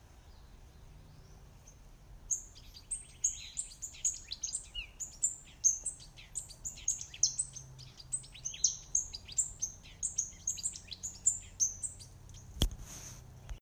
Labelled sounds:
Jamaican Euphonia (Euphonia jamaica)
- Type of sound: song
- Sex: male
- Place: Font Hill Beach Park, St. Elizabeth Parish, Jamaica
- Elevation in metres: 10
- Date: 2017-02-05 07:30
- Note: Male singing in logwood-dominant, dry scrub habitat. Some traffic noise in background